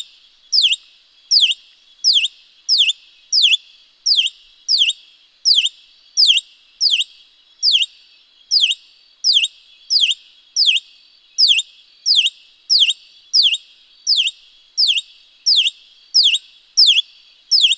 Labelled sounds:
Orange-throated Tanager (Wetmorethraupis sterrhopteron)
- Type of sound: dawn song